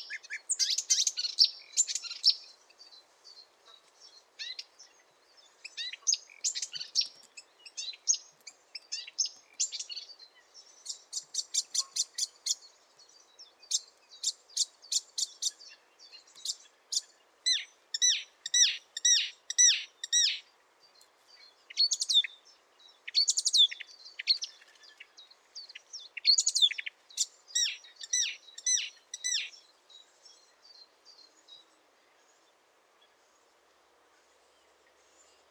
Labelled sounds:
Marsh Warbler (Acrocephalus palustris)
- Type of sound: song